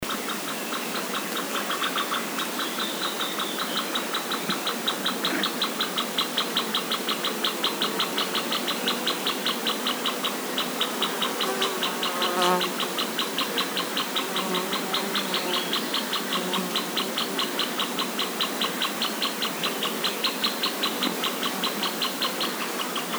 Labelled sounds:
Reeves's Pheasant (Syrmaticus reevesii)
- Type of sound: alarm call
- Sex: female
- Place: Dongzhai Nature Reserve (disused road through forest), Henan Province, China
- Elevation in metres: 280
- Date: 2014-06-16 08:50
- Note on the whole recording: A group of three males and a female seen together - the female flew a short distance and started calling, the males walked off quietly